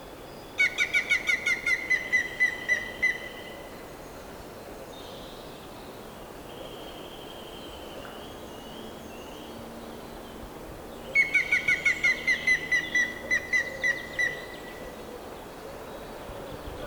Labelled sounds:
Grey-headed Woodpecker (Picus canus)
- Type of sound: song
- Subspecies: canus
- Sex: male
- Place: Buda Hills, Budapest, Hungary
- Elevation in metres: 460
- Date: 2018-04-04 10:00
- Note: Male calling high on a dry snag. Same bird as in recording XC409222. Recording not edited in any way. Windy background noise